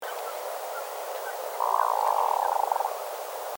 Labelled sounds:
Hooded Merganser (Lophodytes cucullatus)
- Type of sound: call
- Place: Marston Reservoir, Denver Co., Colorado, United States
- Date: 2008-11-28 14:50